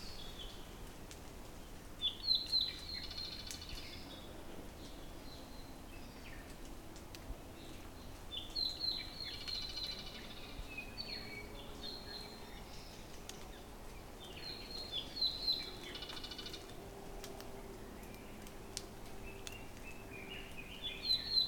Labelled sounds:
Apapane (Himatione sanguinea)
- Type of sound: call
- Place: Kipuka Ainahou, Pu'u O'o Trail, Hawaii County, Hawaii, United States
- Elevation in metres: 1800
- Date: 2015-06-11 07:30